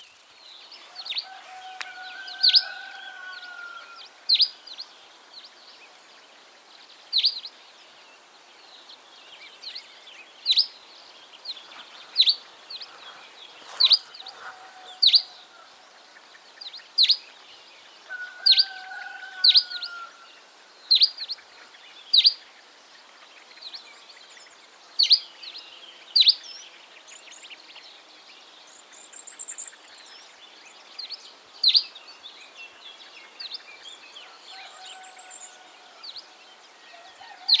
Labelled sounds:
Canary Islands Chiffchaff (Phylloscopus canariensis)
- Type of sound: call, song
- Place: Teno (near Los Silos), Santa Cruz de Tenerife, Canarias, Spain
- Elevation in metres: 550
- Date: 2017-04-09 07:51